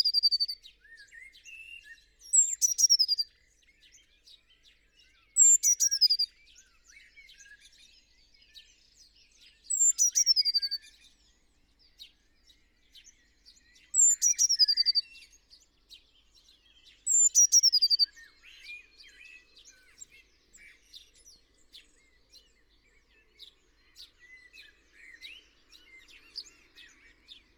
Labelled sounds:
Eurasian Blue Tit (Cyanistes caeruleus)